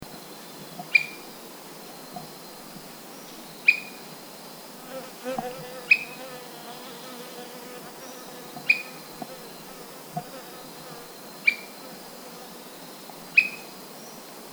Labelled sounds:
Brown-crested Flycatcher (Myiarchus tyrannulus)
- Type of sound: call
- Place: Três Lagoas, Três Lagoas, Mato Grosso do Sul, Brazil
- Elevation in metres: 320
- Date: 2012-06-30 06:00
- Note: FNJV 29375 - Casa da Floresta